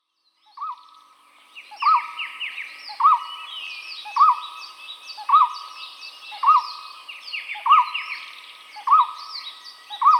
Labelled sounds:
Golden-throated Barbet (Psilopogon franklinii)
- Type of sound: song
- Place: Doi Pha Hom Pok National Park, Fang, Chiang Mai, Thailand
- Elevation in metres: 1700
- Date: 2016-03-03 16:30